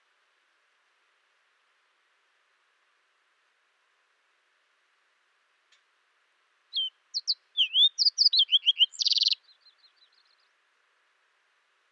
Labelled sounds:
Slate-colored Fox Sparrow (Passerella schistacea)
- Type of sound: song